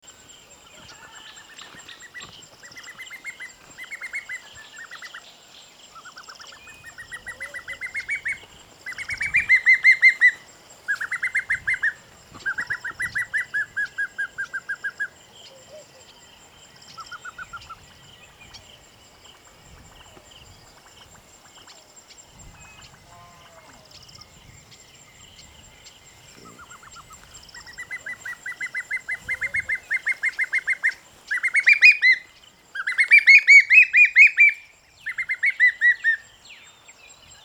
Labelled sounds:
Spotted Thick-knee (Burhinus capensis)
- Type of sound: alarm call
- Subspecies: capensis
- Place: Gembe Hills, Kenya
- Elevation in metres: 1180
- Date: 2020-03-08 17:30